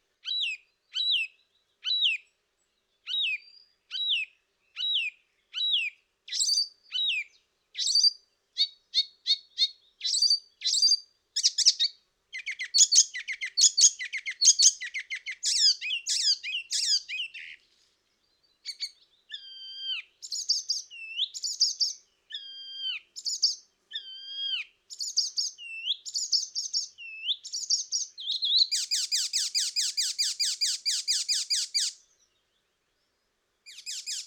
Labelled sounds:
Icterine Warbler (Hippolais icterina)
- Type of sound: song